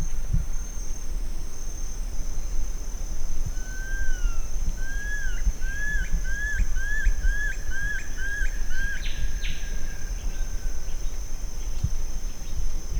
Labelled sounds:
Long-billed Woodcreeper (Nasica longirostris)
- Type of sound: song